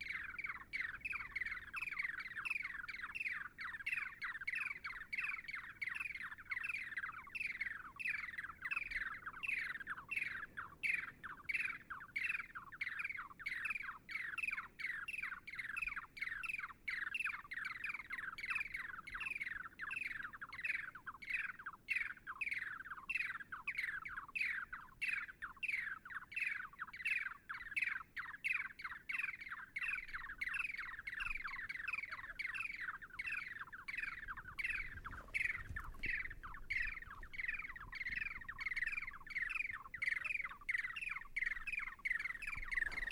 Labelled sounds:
Yellow-breasted Barbet (Trachyphonus margaritatus)
- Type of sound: song